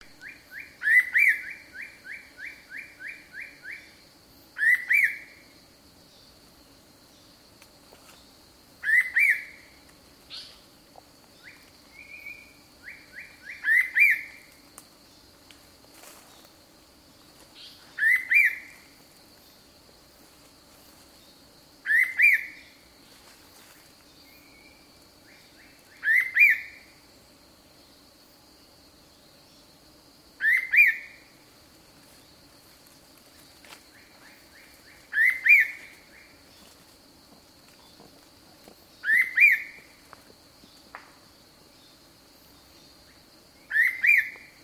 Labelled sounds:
Ornate Pitta (Pitta concinna)
- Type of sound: song
- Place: Kisol, Flores, Indonesia
- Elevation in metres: 160
- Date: 2015-10-02 08:00